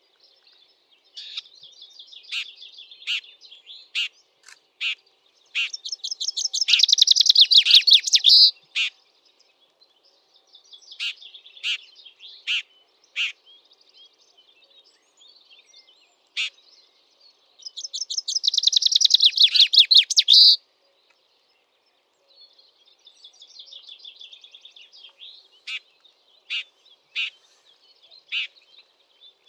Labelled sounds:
Red-backed Shrike (Lanius collurio)
- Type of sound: song